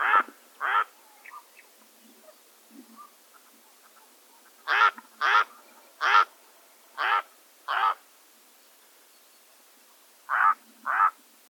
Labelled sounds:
Pied Crow (Corvus albus)
- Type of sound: flight call
- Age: adult
- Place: City of Matlosana, Southern DC, North West, South Africa
- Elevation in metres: 1400
- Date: 2020-09-09 15:00
- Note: Calling as it flew overhead near dam